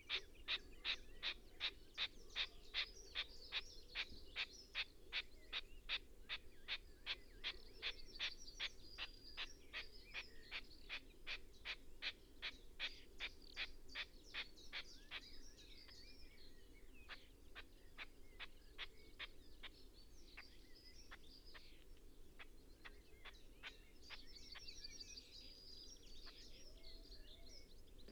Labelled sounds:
Red-legged Partridge (Alectoris rufa)
- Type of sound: call